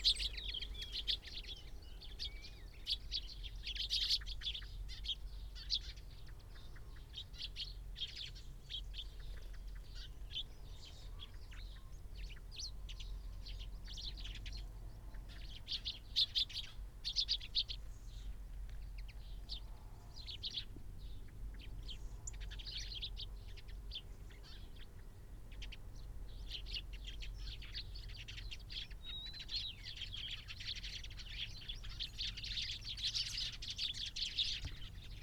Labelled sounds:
Eurasian Tree Sparrow (Passer montanus)
- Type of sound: call